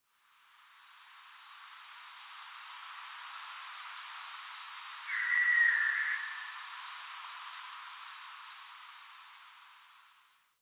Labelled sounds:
Western Barn Owl (Tyto alba)
- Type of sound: call, nocturnal flight call
- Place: Ventnor, Isle of Wight, England, United Kingdom
- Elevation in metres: 100
- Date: 2021-03-07 22:30
- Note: Modified/filtered. 00:05